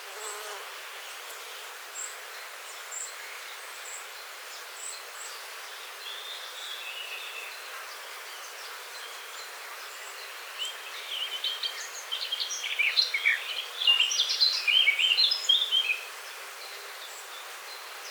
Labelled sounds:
Eurasian Blackcap (Sylvia atricapilla)
- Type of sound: song